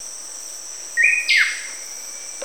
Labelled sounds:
Black-sided Robin (Poecilodryas hypoleuca)
- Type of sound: song
- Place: Nymbokrang, Indonesia
- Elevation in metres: 76
- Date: 2019-08-20 09:13